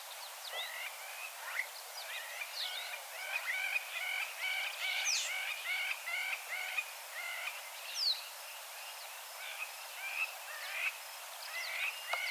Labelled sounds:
Crowned Lapwing (Vanellus coronatus)
- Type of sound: call
- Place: Serengeti, Mara Region, Tanzania
- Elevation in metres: 1400
- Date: 2018-06-12 07:00
- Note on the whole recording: Identification by James Bradley